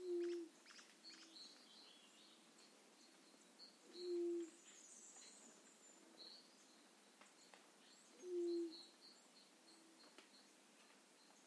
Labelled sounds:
White-throated Quail-Dove (Zentrygon frenata)
- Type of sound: song